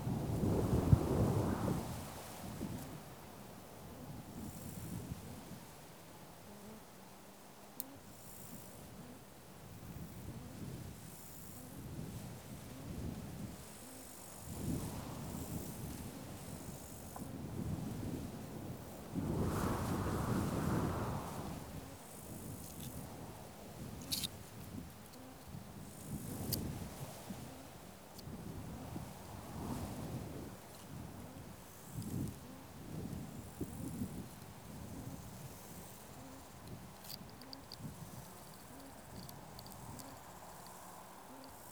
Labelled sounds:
Yersin's Grasshopper (Chorthippus yersini)
- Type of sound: calling song